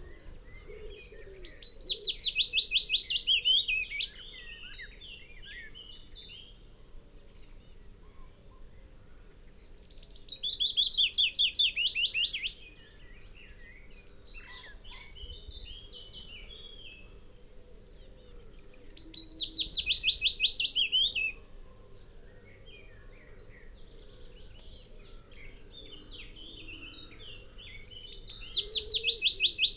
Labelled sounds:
Willow Warbler (Phylloscopus trochilus)
- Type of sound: song